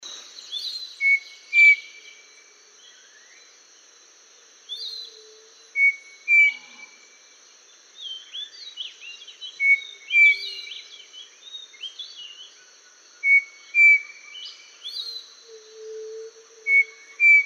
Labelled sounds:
Striped Cuckoo (Tapera naevia)
- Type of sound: song
- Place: Paval, Chiapas, Mexico
- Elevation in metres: 500
- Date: 2015-03-29 08:30